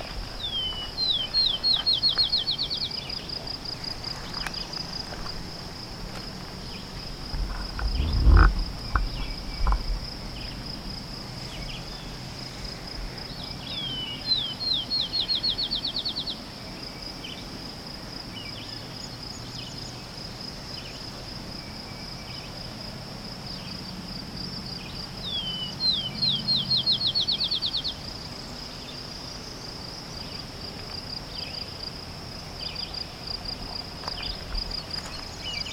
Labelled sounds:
Field Sparrow (Spizella pusilla)
- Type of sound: song